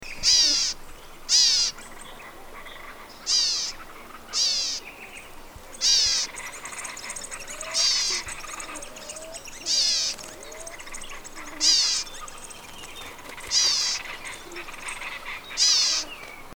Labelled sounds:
White-lored Gnatcatcher (Polioptila albiloris)
- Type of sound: call
- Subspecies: vanrossemi
- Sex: male
- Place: Oaxaca: West of Tehuantepec (north of rd), Mexico
- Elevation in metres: 100
- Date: 2015-03-24 07:59